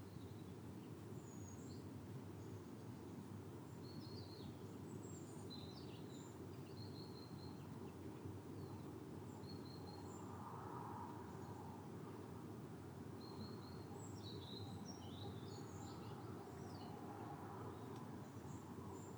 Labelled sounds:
Eurasian Blue Tit (Cyanistes caeruleus)
- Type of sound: call